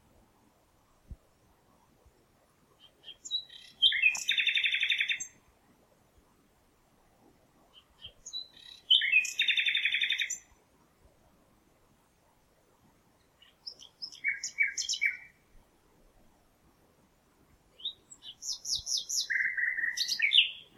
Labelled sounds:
Common Nightingale (Luscinia megarhynchos)
- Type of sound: song